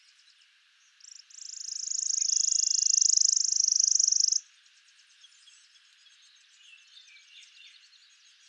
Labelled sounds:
Chipping Sparrow (Spizella passerina)
- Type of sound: song
- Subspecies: passerina
- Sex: male
- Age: adult
- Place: Tawas Point State Park (near East Tawas), Iosco County, Michigan, United States
- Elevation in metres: 180
- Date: 2023-05-19 09:31
- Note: one song